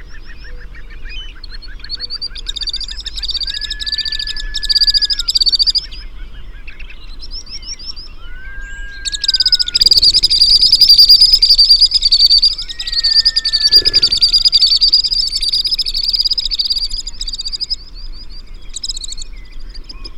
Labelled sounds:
Common Sandpiper (Actitis hypoleucos)